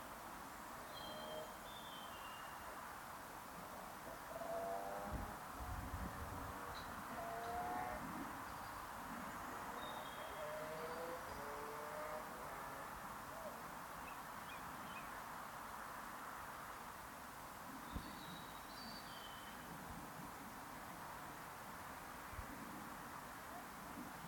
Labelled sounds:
Tawny Owl (Strix aluco)
- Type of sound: song